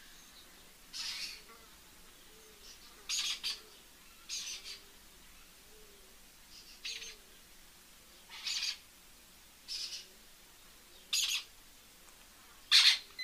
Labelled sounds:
Lesser Kestrel (Falco naumanni)